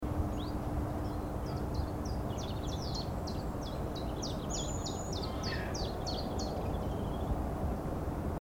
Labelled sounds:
Common Chiffchaff (Phylloscopus collybita)
- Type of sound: call, song
- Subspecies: collybita
- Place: Great Britain (near Willington), Derbyshire, England, United Kingdom
- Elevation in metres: 40
- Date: 2020-09-22 10:00